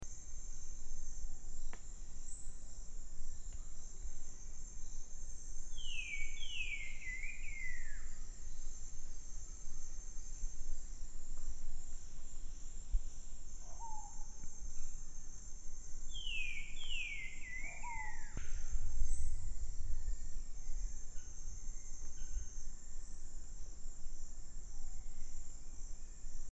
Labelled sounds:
Red-and-black Grosbeak (Periporphyrus erythromelas)
- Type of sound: song
- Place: Tabajara, Machadinho d'Oeste, Rondônia, Brazil
- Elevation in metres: 100
- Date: 2014-03-28 07:30